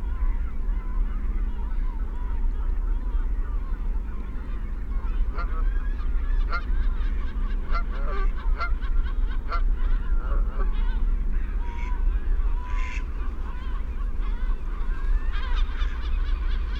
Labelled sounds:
Canada Goose (Branta canadensis)
- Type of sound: call